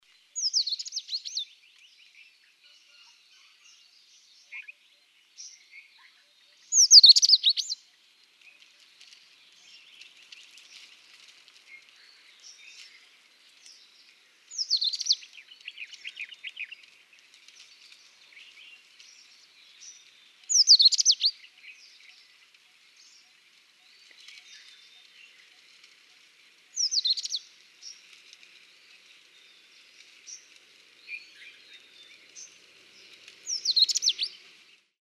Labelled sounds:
Indian Robin (Copsychus fulicatus)